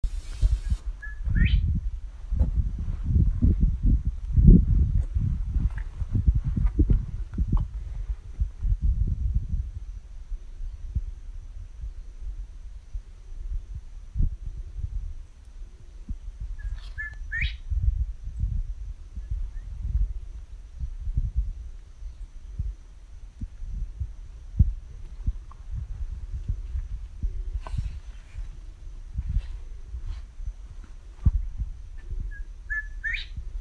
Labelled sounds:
Spot-bellied Bobwhite (Colinus leucopogon)
- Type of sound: song
- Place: Puntarenas Province, Costa Rica
- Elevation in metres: 440
- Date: 2017-09-10 09:00